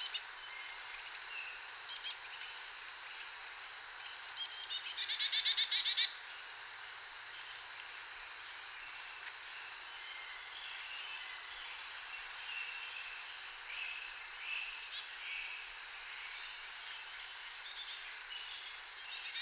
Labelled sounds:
Carolina Chickadee (Poecile carolinensis)
- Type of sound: begging call